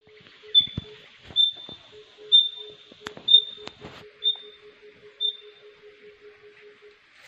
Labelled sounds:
Olive Sunbird (Cyanomitra olivacea)
- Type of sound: call
- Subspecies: neglecta
- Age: adult
- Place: Mandegee farm, oloitoktok, Kenya
- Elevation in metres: 1500
- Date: 2021-04-21 9:37
- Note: bird in riverine woodlands